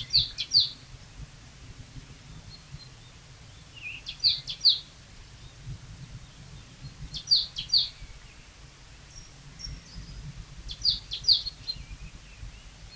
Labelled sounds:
Great Tit (Parus major)
- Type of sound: subsong